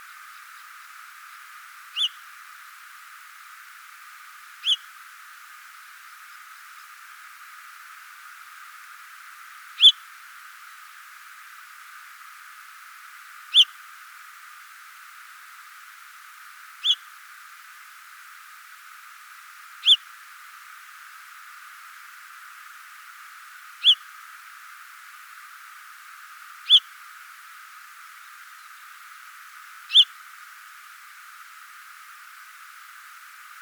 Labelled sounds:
Great Rosefinch (Carpodacus rubicilla)
- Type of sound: call